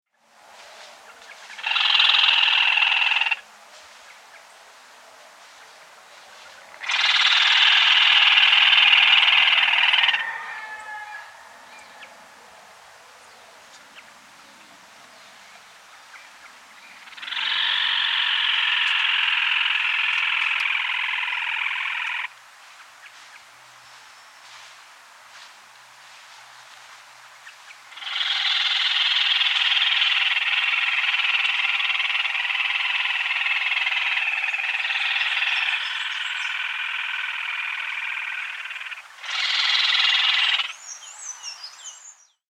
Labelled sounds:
White-throated Crake (Laterallus albigularis)
- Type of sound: song
- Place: Laguna Pedro Palo, Cundinamarca, Colombia
- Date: 2010-01-05 16:00